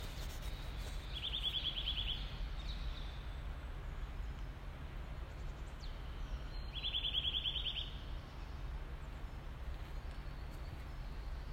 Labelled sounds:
Eurasian Nuthatch (Sitta europaea)
- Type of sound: song
- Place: Leuven, Vlaams-Brabant, Vlaanderen, Belgium
- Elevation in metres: 40
- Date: 2021-01-22 12:30